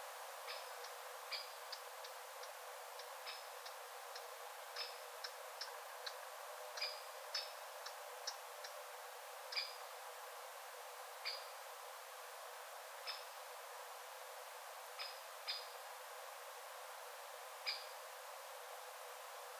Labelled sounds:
Great Spotted Woodpecker (Dendrocopos major)
- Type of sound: alarm call